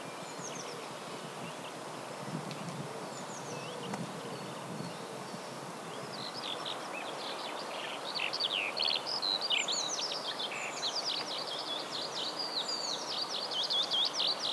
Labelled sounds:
Common Wood Pigeon (Columba palumbus)